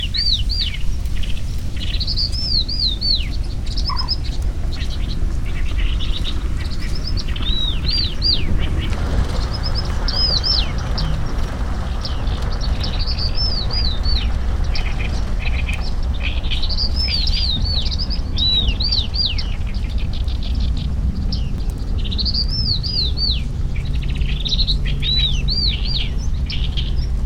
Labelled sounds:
Vinous-throated Parrotbill (Sinosuthora webbiana)
- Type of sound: song
- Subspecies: fulvicauda
- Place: Beijing, Beijing Shi, China
- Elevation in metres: 480
- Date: 2017-05-12 09:00